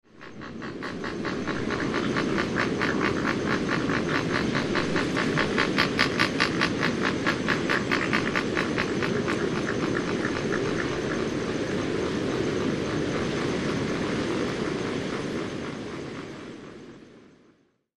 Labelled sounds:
Brown Noddy (Anous stolidus)
- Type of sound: call
- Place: Chéz Nono, Bora Bora, Leeward Islands, French Polynesia, France
- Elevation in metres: 3
- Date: 2012-08-07 22:44
- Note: Adult birds calling from nest sites in Palm Trees at night. Recording Equipment: Telinga Pro 7 stereo Dat mic, Sound devices 702